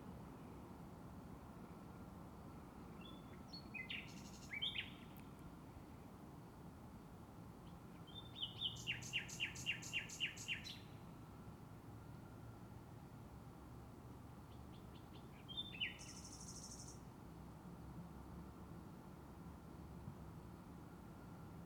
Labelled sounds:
Common Nightingale (Luscinia megarhynchos)
- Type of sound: song